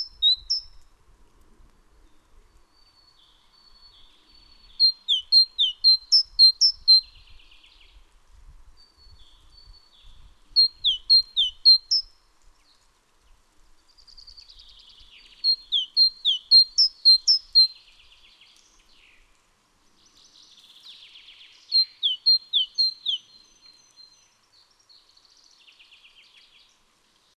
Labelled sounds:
Great Tit (Parus major)
- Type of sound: song